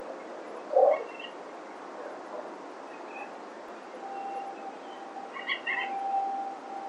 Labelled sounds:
Common Moorhen (Gallinula chloropus)
- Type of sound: nocturnal flight call
- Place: Gent, Oost-Vlaanderen, Vlaanderen, Belgium
- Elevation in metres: 10
- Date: 2020-03-28 01:29
- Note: Is Gallinula chloropus correct? Thank you